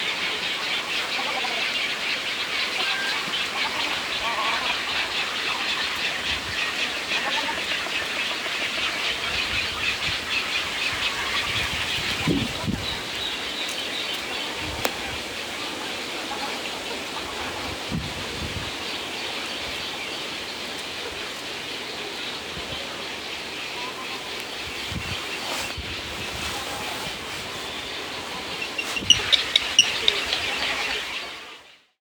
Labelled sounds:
Purple Gallinule (Porphyrio martinica)